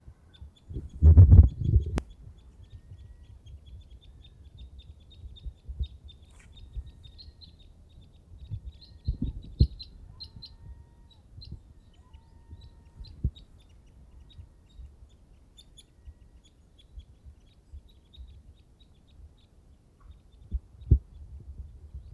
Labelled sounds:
Red Crossbill (Loxia curvirostra)
- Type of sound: call, flight call
- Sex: female, male
- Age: adult
- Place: Herdla, Askøy, Vestland, Norway
- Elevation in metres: 20
- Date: 2020-10-19 11:00